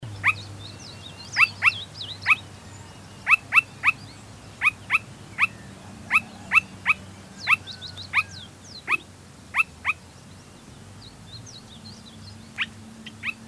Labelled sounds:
Blackish Tapaculo (Scytalopus latrans)
- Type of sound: call
- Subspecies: subcinereus
- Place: Azuay: upper Yunguilla Valley, Ecuador
- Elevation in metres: 1800
- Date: 2012-03-10